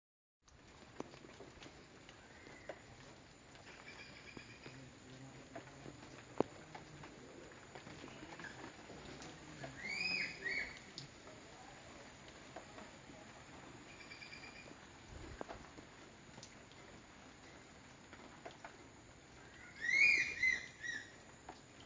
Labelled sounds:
Crested Serpent Eagle (Spilornis cheela)
- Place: Horana (near Olaboduwa), Colombo, Western Province, Sri Lanka
- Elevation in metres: 20
- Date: 2023-06-23 09:00